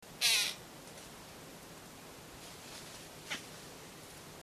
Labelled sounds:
Seychelles Bulbul (Hypsipetes crassirostris)
- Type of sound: juvenile calling
- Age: juvenile
- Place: Morne Seychelles National Park, Mahe, Seychelles
- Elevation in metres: 700
- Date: 2012-04-20
- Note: Juvenile calling and soliciting for food from adults. Same individual as previous recording